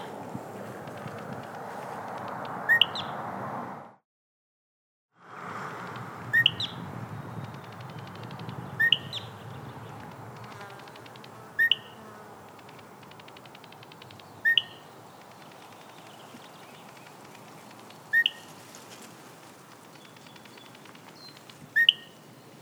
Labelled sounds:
New Zealand Fernbird (Poodytes punctatus)
- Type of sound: song